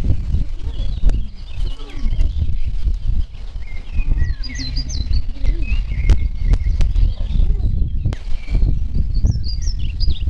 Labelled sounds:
European Pied Flycatcher (Ficedula hypoleuca)
- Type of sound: song